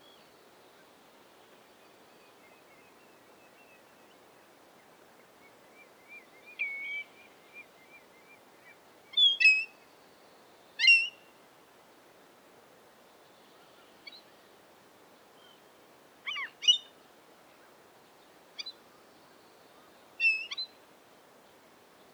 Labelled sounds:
Common Gull (Larus canus)
- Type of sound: call